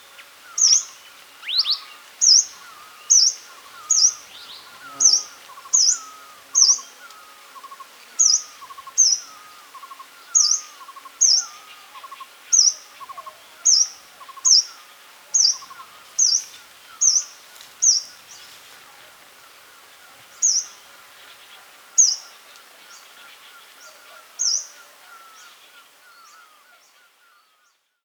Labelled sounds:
Yellow-browed Warbler (Phylloscopus inornatus)
- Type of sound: call